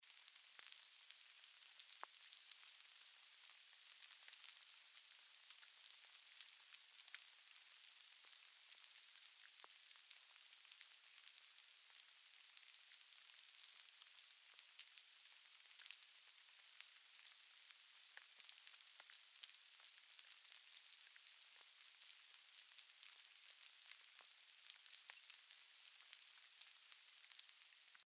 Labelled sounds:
Pacific-slope Flycatcher (Empidonax difficilis)
- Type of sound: begging call
- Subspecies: cineritius
- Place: Observatorio area, Sierra San Pedro Martir, Baja California, Mexico
- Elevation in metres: 2500
- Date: 2012-08-16 17:10
- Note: fledged juvenile begging; in light rain